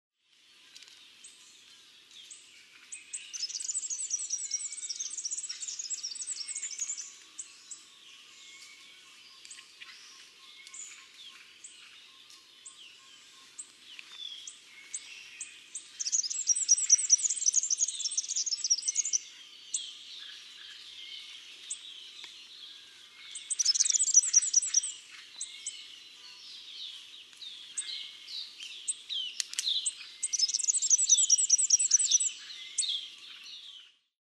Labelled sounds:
Southern Double-collared Sunbird (Cinnyris chalybeus)
- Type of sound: song
- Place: Dlinza Forest Nature Reserve, Kwazulu-Natal, South Africa
- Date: 2014-11-01 08:00